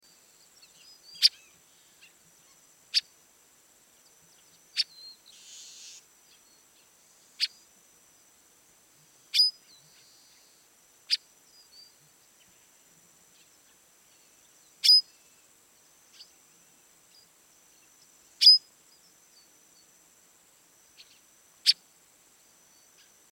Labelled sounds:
Red-breasted Blackbird (Leistes militaris)
- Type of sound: call
- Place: Mana, rice fields, French Guiana
- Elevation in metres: 2
- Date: 2007-07-20